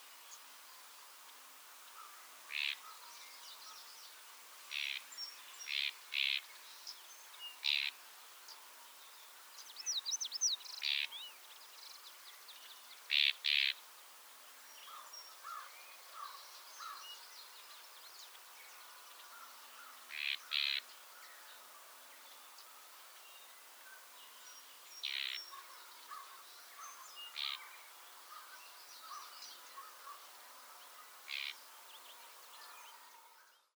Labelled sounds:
Sedge Wren (Cistothorus stellaris)